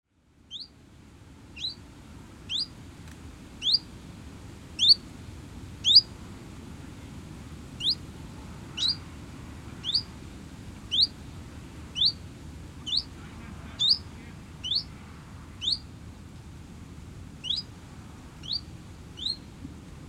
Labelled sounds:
Common Chiffchaff (Phylloscopus collybita)
- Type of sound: call
- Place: Sønderho, Fanø, Region of Southern Denmark, Denmark
- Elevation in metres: 0
- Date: 2019-10-12 18:00
- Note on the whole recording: Migration contact call. The high intensity might have been caused by a Sparrowhawk passing some minutes earlier